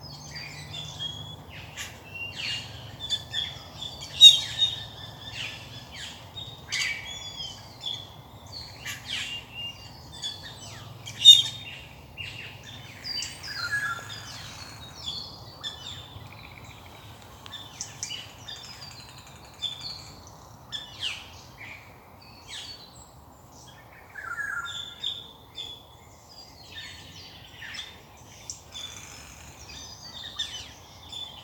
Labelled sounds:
Australasian Figbird (Sphecotheres vieilloti)